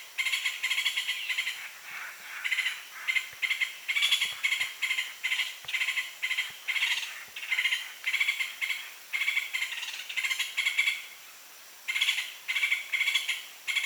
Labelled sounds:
Red-headed Woodpecker (Melanerpes erythrocephalus)